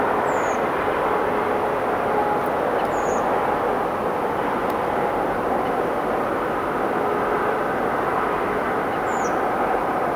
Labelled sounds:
Redwing (Turdus iliacus)
- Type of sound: nocturnal flight call
- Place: Saint-Rambert-d'Albon, Drôme, Auvergne-Rhône-Alpes, France
- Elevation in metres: 160
- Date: 2019-03-09 04:30